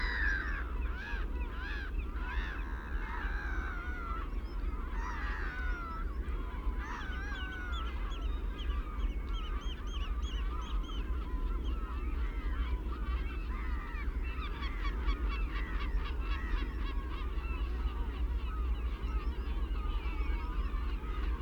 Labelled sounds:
Black-headed Gull (Chroicocephalus ridibundus)
- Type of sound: call, flight call
- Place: Suffolk Coastal District, Suffolk, England, United Kingdom
- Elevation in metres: 0
- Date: 2000-08-23 05:30